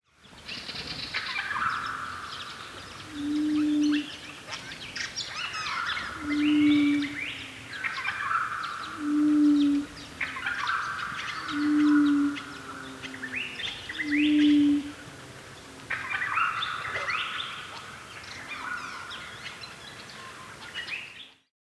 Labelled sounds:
Common Bronzewing (Phaps chalcoptera)
- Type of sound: song
- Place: The Pilliga, New South Wales, Australia
- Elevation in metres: 320
- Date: 2020-06-27 08:30